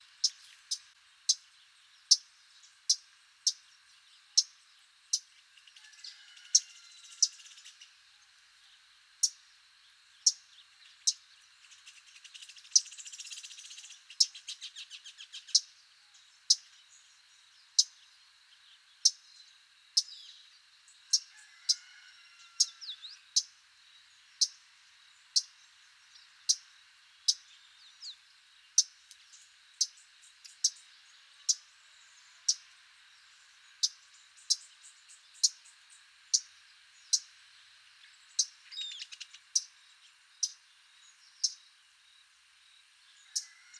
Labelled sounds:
MacGillivray's Warbler (Geothlypis tolmiei)
- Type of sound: call
- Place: Oaxaca International Airport (near Santa Cruz Xoxocotlán), Santa Cruz Xoxocotlán, Oaxaca, Mexico
- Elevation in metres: 1500
- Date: 2022-10-02 09:57
- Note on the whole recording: low bush in second growth vegetation